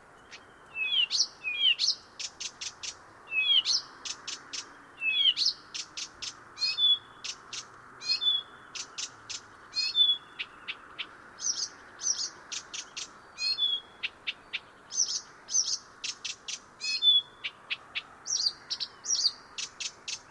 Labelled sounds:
Blyth's Reed Warbler (Acrocephalus dumetorum)